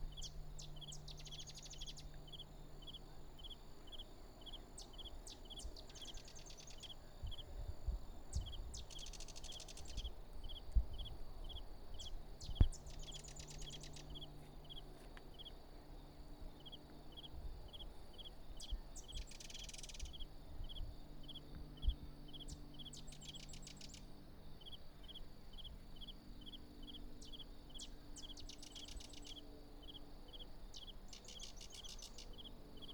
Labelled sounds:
Sedge Wren (Cistothorus stellaris)
- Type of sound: song
- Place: San Angelo, Tom Green County, Texas, United States
- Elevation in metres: 600
- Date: 2019-04-20 20:30